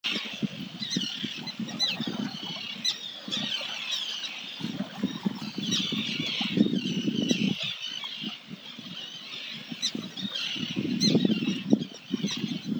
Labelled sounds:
Common Tern (Sterna hirundo)
- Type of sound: alarm call
- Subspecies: hirundo
- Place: Shanghai, Shanghai, China
- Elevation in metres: 0
- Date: 2021-07-15 09:00